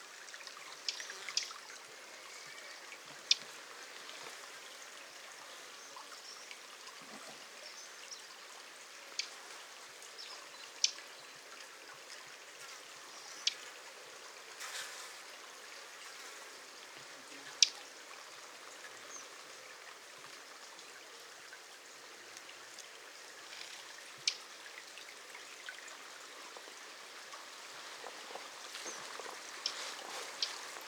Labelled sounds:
Dusky Warbler (Phylloscopus fuscatus)
- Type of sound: call
- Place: Urdgol, Chandmani, Khovd, Mongolia
- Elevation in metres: 1700
- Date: 2022-08-30 09:00